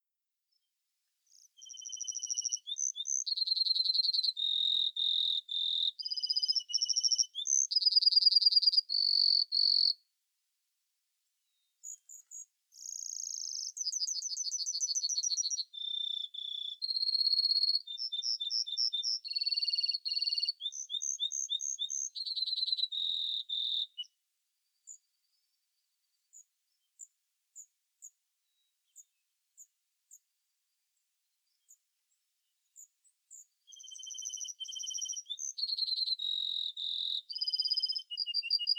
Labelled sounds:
Brewer's Sparrow (Spizella breweri)
- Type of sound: song
- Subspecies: taverneri
- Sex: male
- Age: adult
- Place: Unorganized Yukon (near Carcross), Yukon, Yukon, Canada
- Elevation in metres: 1300
- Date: 2019-07-07 04:30